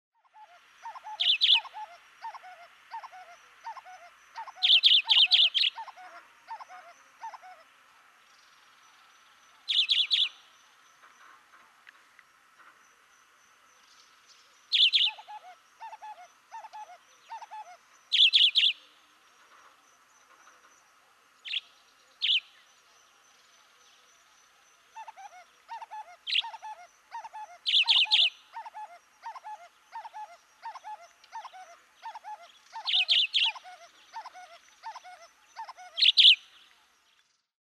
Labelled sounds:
Sahel Bush Sparrow (Gymnoris dentata)
- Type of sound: song
- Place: Gibe gorge area, Ethiopia
- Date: 2015-12-20 8:00